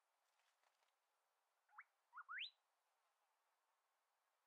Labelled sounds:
Plain-tailed Wren (Pheugopedius euophrys)
- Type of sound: song
- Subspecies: euophrys
- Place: Calacali (near Quito), Metropolitan District of Quito, Pichincha, Ecuador
- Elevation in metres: 2700
- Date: 2016-01-26 10:00
- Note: whisper-song; single bird approaches speaker and sings quietly